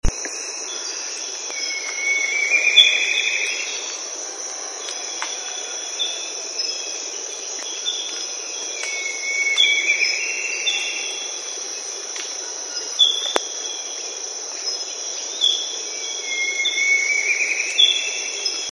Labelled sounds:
Curve-billed Scythebill (Campylorhamphus procurvoides)
- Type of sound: dawn song
- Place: Presidente Figueiredo, Amazonas, Brazil
- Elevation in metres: 50
- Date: 2010-07-21 06:10